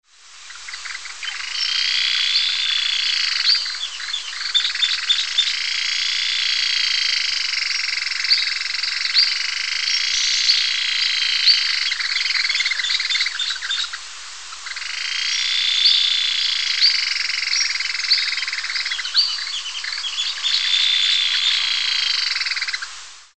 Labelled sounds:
Des Murs's Wiretail (Sylviorthorhynchus desmurii)
- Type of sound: song
- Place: PN Lago Puelo, Chubut, Argentina